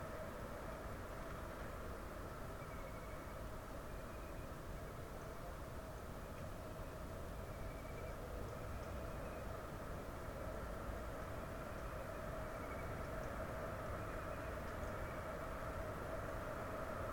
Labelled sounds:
Eurasian Whimbrel (Numenius phaeopus)
- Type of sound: nocturnal flight call
- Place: Ferrol (cerca de Narón), A Coruña, Galicia, Spain
- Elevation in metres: 10
- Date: 2021-05-23 02:30